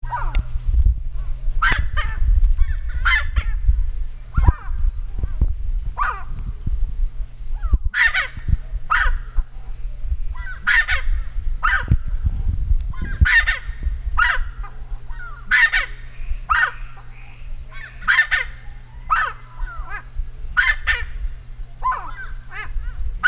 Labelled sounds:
Giant Wood Rail (Aramides ypecaha)
- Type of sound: call
- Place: Iporá, State of Goiás, Brazil
- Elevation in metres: 600
- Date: 2014-11-29 19:20
- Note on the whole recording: The specimen was found in isolate tree next to the home at Macaco Farm. In the company of my in-laws Lázaro Faleiro and Sônia Naves